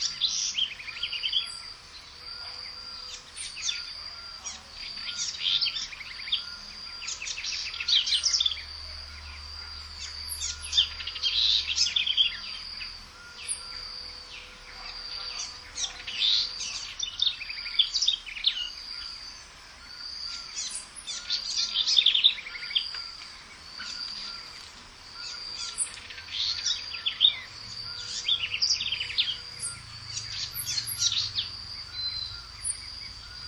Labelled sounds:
House Wren (Troglodytes aedon)